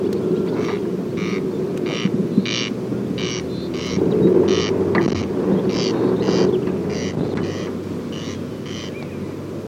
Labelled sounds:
Corn Crake (Crex crex)
- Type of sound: song
- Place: Crespano del Grappa, Provincia di Treviso, Veneto, Italy
- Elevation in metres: 1600
- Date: 2019-06-08 15:00